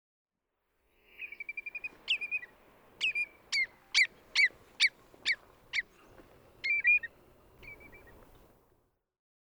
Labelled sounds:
Common Redshank (Tringa totanus)
- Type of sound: song
- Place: Folldal, Hedmark, Norway
- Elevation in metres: 900
- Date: 2013-06-20 17:00